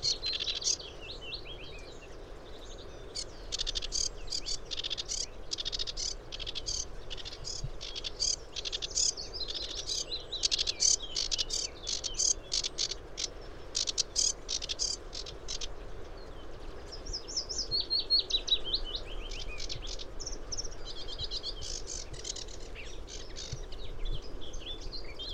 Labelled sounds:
Sedge Warbler (Acrocephalus schoenobaenus)
- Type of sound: song